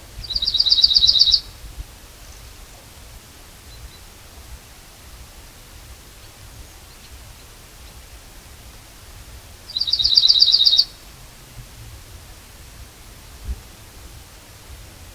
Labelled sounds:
Cirl Bunting (Emberiza cirlus)
- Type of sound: song